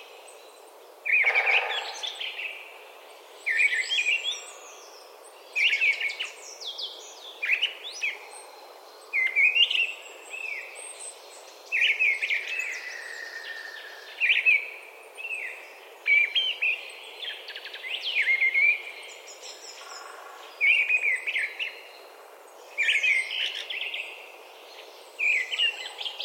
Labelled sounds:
Mistle Thrush (Turdus viscivorus)
- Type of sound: song